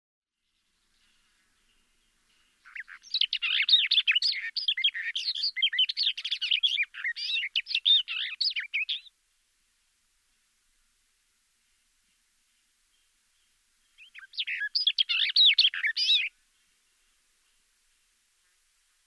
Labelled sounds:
Barred Warbler (Curruca nisoria)
- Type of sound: song
- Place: Korghalzyn, Kazakhstan
- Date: 2023-05-28 18:00